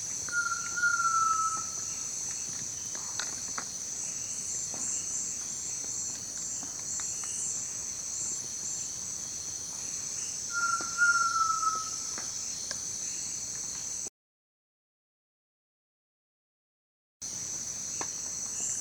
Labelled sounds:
Ochre-striped Antpitta (Grallaria dignissima)
- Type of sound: song